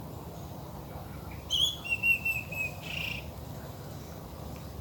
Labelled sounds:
Little Bronze Cuckoo (Chrysococcyx minutillus)
- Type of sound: call
- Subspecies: minutillus
- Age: adult
- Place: Moth Block (Casuarina Coastal Reserve Land Care Group) (near Tiwi), Darwin Municipality, Northern Territory, Australia
- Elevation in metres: 10
- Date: 2021-09-03 08:42